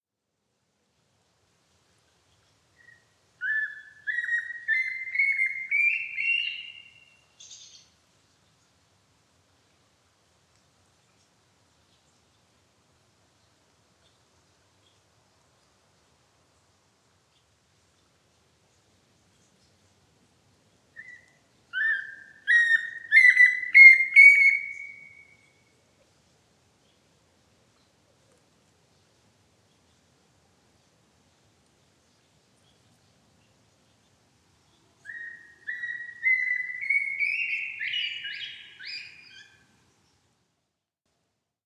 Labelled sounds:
Eurasian Pygmy Owl (Glaucidium passerinum)
- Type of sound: song
- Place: Kåddis, Umeå, Västerbottens län, Sweden
- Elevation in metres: 60
- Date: 2022-07-22 04:00
- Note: Shortened intervals between vocalizations (real time duration of vocalizations 61 min). Unattended session